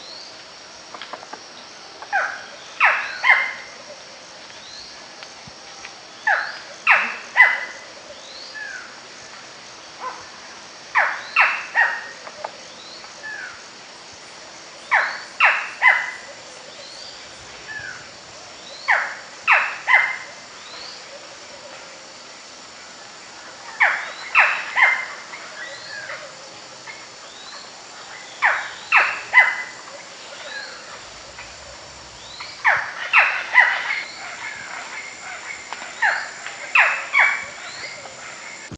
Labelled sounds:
Barred Forest Falcon (Micrastur ruficollis)
- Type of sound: song